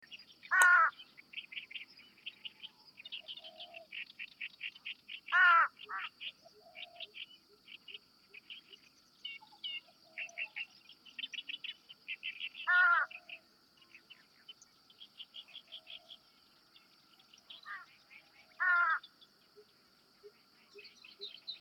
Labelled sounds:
Carrion Crow (Corvus corone)
- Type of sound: call
- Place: Cape Nanhui, China
- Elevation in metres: 0
- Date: 2021-05-09 05:45